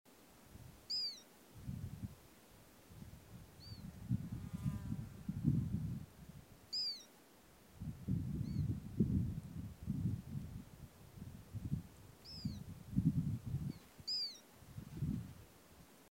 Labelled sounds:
Many-striped Canastero (Asthenes flammulata)
- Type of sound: call
- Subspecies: flammulata
- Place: Lagunas de Manú, Saraguro, Loja, Ecuador
- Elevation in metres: 3400
- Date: 2013-11-06 09:00
- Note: Especie común en los páramos del sector